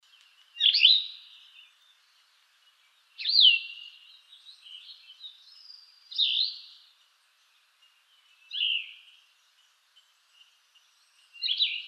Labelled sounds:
Cassin's Vireo (Vireo cassinii)
- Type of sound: song
- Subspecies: cassinii
- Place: Trout Creek, Wells Gray Provincial Park, British Columbia, Canada
- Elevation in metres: 750
- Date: 2014-06-28 05:15